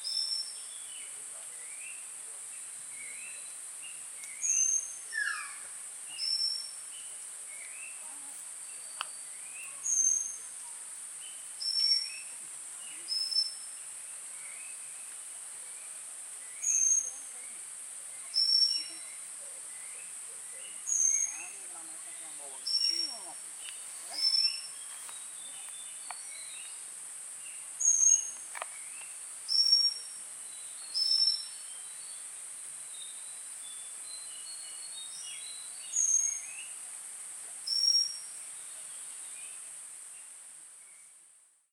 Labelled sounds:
Pygmy Cupwing (Pnoepyga pusilla)
- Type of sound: song